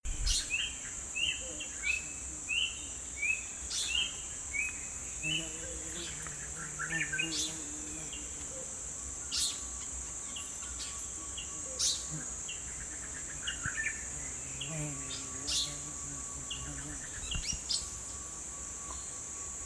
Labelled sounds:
Blue-billed Malimbe (Malimbus nitens)
- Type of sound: call
- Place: Semuliki Forest NP, Uganda
- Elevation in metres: 700
- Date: 2023-07-07 10:30